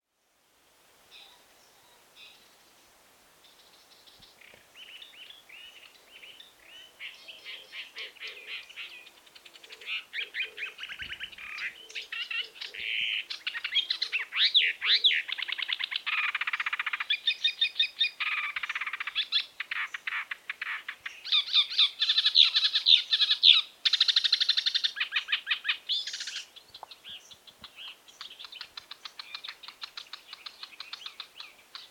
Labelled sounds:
Thick-billed Warbler (Arundinax aedon)
- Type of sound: song
- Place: Muraviovka Park, Russian Federation
- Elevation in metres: 120
- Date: 2016-05-28 13:00